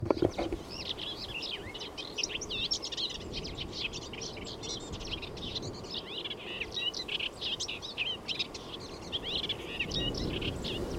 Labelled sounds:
Melodious Warbler (Hippolais polyglotta)
- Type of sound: song
- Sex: male
- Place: Carolles, Manche, Normandie, France
- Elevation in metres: 60
- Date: 2021-06-15 12:00